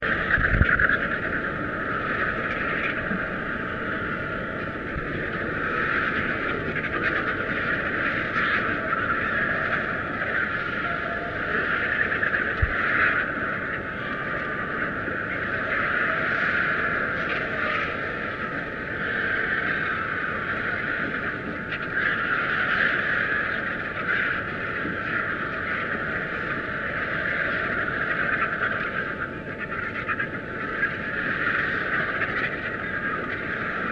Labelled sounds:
Griffon Vulture (Gyps fulvus)
- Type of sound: Hissing and croaking cries in a feast
- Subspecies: fulvus
- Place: Alacon, Teruel, Aragon, Spain
- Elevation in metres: 696
- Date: 2009-05-28
- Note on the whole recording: Some 1,100 Griffons: 300 feasting and the others circling around